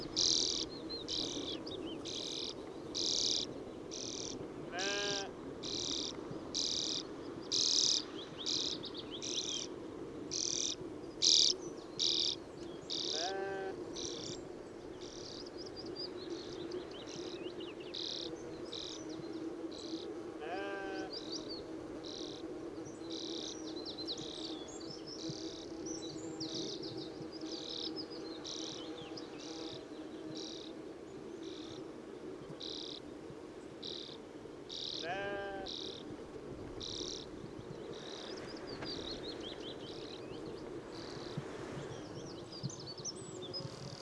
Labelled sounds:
Lesser Redpoll (Acanthis cabaret)
- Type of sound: song
- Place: Derrynafinnia, County Cork, Ireland
- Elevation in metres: 0
- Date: 2022-04-15 09:30